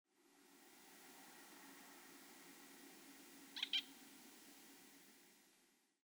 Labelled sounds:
Common Moorhen (Gallinula chloropus)
- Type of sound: call, flight call
- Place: Eemnes, Eemnes, Utrecht, Netherlands
- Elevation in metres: 0
- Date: 2019-08-02 03:59
- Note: Nocmig recording, bird not seen, playback: no recording amplified, highpass filtered. A same second distant call indicates a passing bird